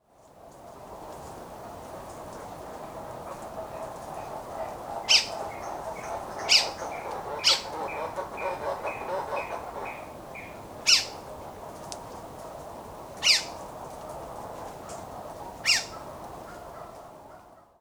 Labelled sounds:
Chatham Snipe (Coenocorypha pusilla)
- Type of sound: call, song
- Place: Rangatira (below the summit), Chatham Islands, New Zealand
- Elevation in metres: 130
- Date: 2021-02-16 01:25